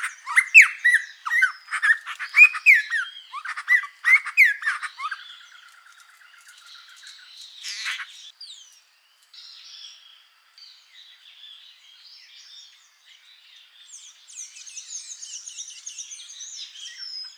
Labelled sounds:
Rufous-backed Wren (Campylorhynchus capistratus)